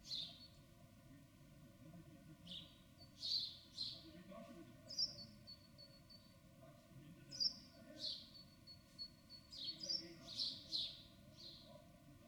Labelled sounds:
House Sparrow (Passer domesticus)